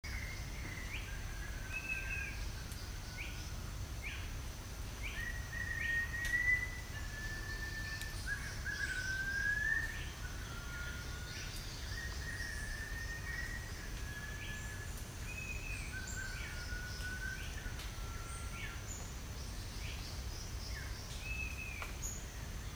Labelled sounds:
Western Striolated Puffbird (Nystalus obamai)
- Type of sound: song
- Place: Centro de Investigación y Conservación de Río Los Amigos (CICRA), Peru
- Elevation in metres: 260
- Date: 2018-07-23 07:30